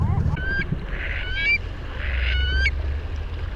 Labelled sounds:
Long-billed Curlew (Numenius americanus)
- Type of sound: call
- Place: Bahía de los Ángeles, Ensenada, Baja California, Mexico
- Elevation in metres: 0
- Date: 2016-10-21 07:00